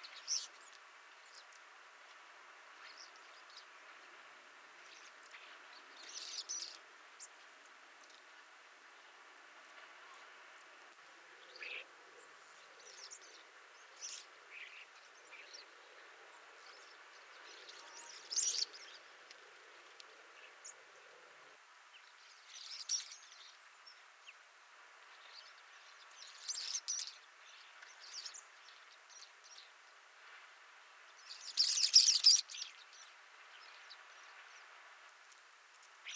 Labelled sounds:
Common Starling (Sturnus vulgaris)